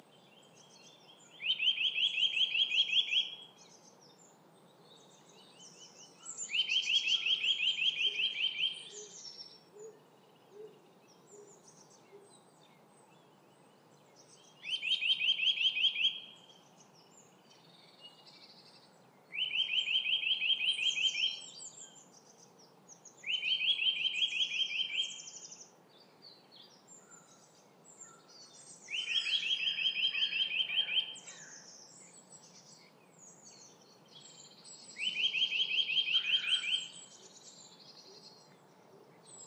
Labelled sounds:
Eurasian Nuthatch (Sitta europaea)
- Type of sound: call
- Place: Dahme-Spreewald (near Königs Wusterhausen), Brandenburg, Germany
- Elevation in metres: 40
- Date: 2021-02-28 08:08